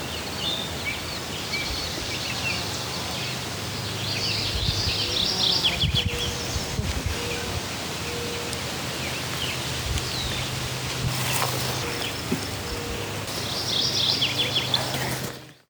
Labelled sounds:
Mourning Warbler (Geothlypis philadelphia)
- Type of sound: song